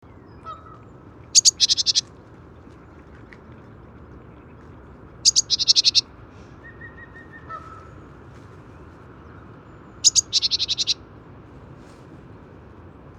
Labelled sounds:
Great Tit (Parus major)
- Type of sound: call
- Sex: male, uncertain
- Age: adult
- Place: Bois de Vincennes, Paris, Île-de-France, France
- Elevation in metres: 60
- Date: 2019-11-30 08:00